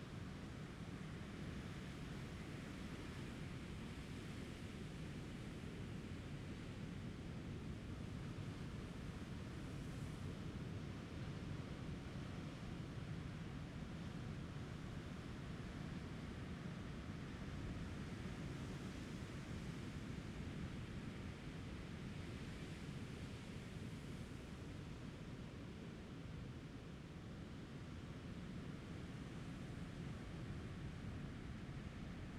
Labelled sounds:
Grey Petrel (Procellaria cinerea)
- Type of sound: song